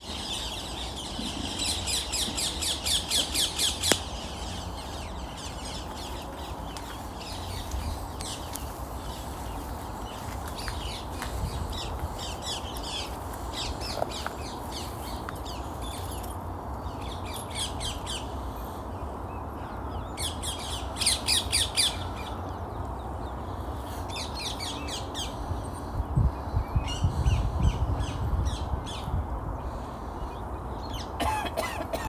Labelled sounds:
Rose-ringed Parakeet (Psittacula krameri)
- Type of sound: call, flight call
- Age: adult
- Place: Sandwell District (near Birmingham), West Midlands, England, United Kingdom
- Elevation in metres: 110
- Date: 2023-12-16 15:55
- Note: Some 35+ birds at RSPB Sandwell Valley on a chilly December afternoon